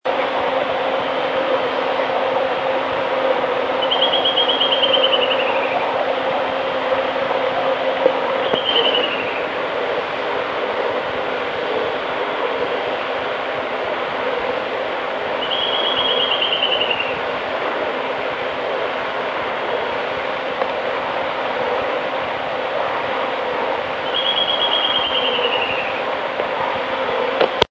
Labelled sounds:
Rufous-backed Antvireo (Dysithamnus xanthopterus)
- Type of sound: song
- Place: Serra dos Órgãos National Park - RJ, Brazil
- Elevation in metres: 1300
- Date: 2004-04-23 10:00